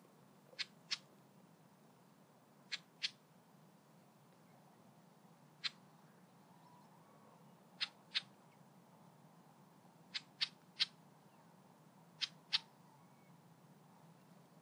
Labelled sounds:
Red-backed Shrike (Lanius collurio)
- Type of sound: call
- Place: Oder-Spree (near Spreenhagen), Brandenburg, Germany
- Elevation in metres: 40
- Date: 2021-08-01 05:38